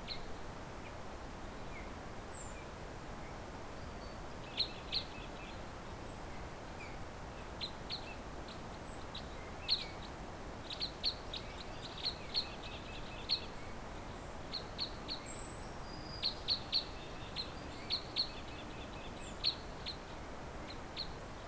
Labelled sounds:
Red Crossbill (Loxia curvirostra)
- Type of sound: call